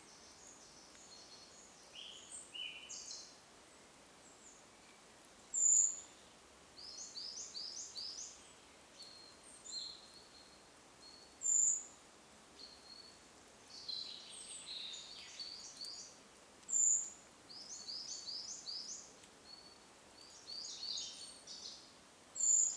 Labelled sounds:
Eurasian Treecreeper (Certhia familiaris)
- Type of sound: call